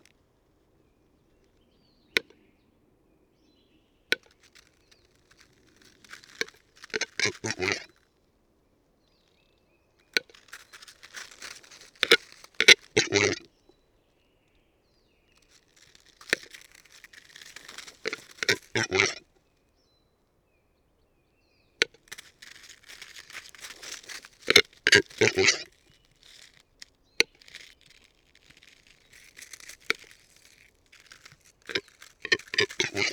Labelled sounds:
Western Capercaillie (Tetrao urogallus)
- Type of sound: song